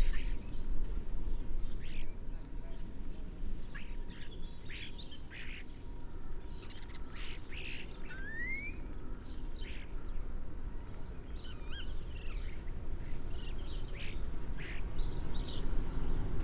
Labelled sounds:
Common Starling (Sturnus vulgaris)